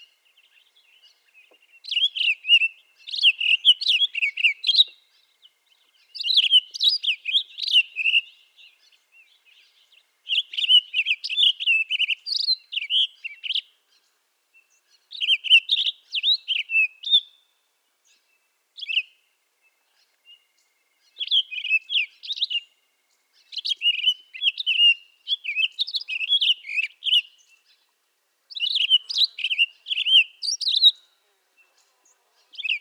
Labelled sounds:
Townsend's Solitaire (Myadestes townsendi)